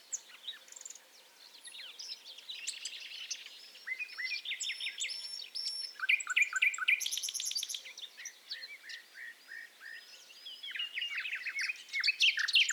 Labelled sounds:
Common Nightingale (Luscinia megarhynchos)
- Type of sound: song